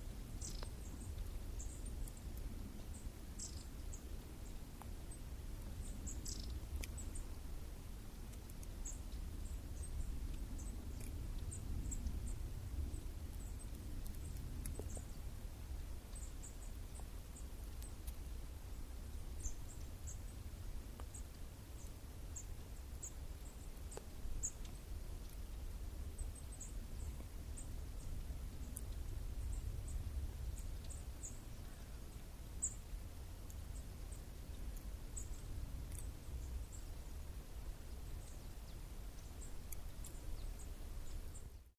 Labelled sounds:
Long-tailed Tit (Aegithalos caudatus)
- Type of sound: call